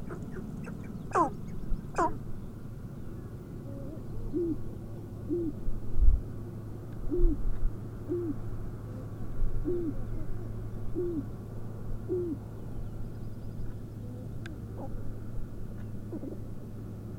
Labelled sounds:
Sharp-tailed Grouse (Tympanuchus phasianellus)